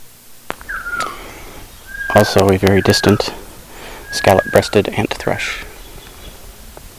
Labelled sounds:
White-tipped Quetzal (Pharomachrus fulgidus)
- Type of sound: song
- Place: Henri Pittier Nat. Park, Venezuela
- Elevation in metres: 1200
- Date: 2000-05-02
- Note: Choroni Road. Loud human voice in foreground. Sorry